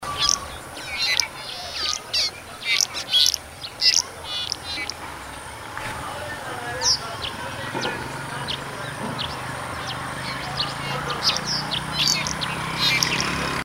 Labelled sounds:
Lesser Striped Swallow (Cecropis abyssinica)
- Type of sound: song
- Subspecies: maxima
- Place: Boseme Inn, Mundemba, Cameroon
- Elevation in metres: 100
- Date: 2012-03-28
- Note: several birds sitting on the lines outside the hotel grounds